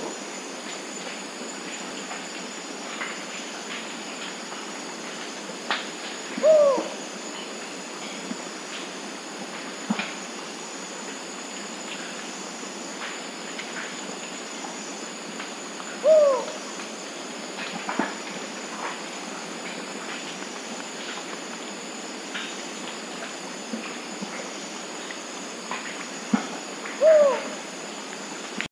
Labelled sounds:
Black Bittern (Ixobrychus flavicollis)
- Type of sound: call